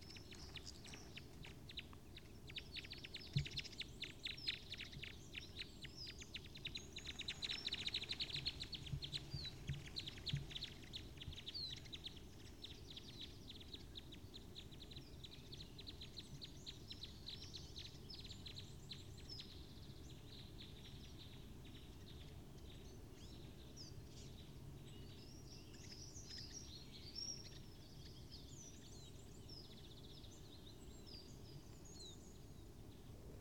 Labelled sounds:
Red Crossbill (Loxia curvirostra)